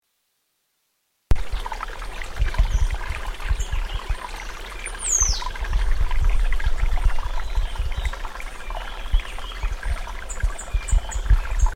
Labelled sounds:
Yellow-throated Tanager (Iridosornis analis)
- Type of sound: call
- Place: Peru Pampa del Burro, Yambrasbamba district, Amazonas, Peru
- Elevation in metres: 1750
- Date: 2008-08-26 08:00